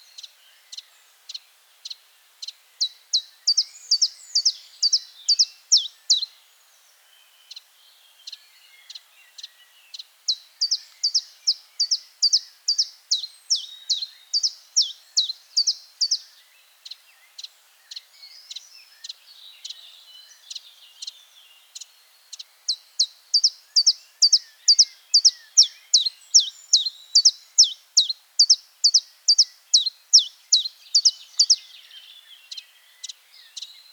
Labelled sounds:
Common Chiffchaff (Phylloscopus collybita)
- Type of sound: song